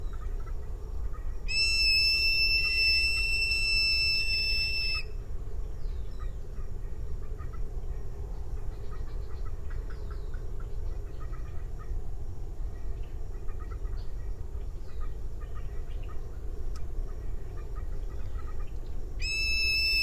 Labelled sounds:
Great Black Hawk (Buteogallus urubitinga)
- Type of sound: call
- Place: Minatitlan, refineria de SAnta Alejandrina, Veracruz, Mexico
- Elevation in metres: 40
- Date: 2013-10-02 09:30
- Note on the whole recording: immature bird